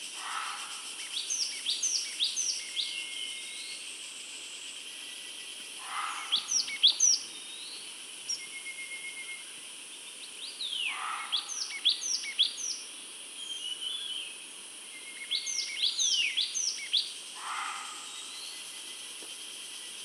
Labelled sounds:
Yellow Tit (Machlolophus holsti)
- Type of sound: song
- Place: Nanheng, Taiwan
- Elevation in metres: 1000
- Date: 2020-06-16 05:00